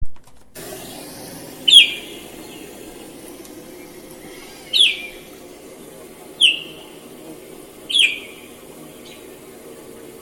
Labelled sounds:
Baltimore Oriole (Icterus galbula)
- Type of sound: one-note-at-a-time song, or call?
- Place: United States Blue Marsh Lake Stilling Basin, Berks County, United States
- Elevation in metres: 90
- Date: 2009-04-26 18:31